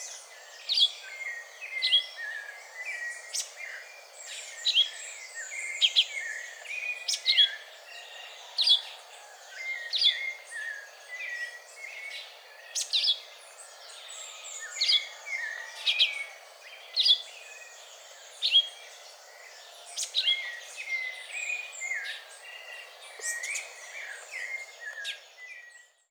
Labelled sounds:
Lemon-rumped Tanager (Ramphocelus icteronotus)
- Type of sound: dawn song